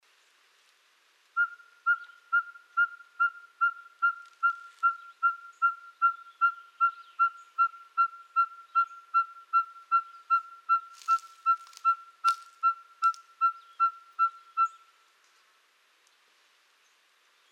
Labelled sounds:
Colima Pygmy Owl (Glaucidium palmarum)
- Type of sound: song
- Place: Rancho Santa Barbara, Sonora, Mexico
- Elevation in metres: 1000
- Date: 2016-03-22 09:54
- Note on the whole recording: interval altered at 1:23; RPB; another one off mic; Arroyo Santa Barbara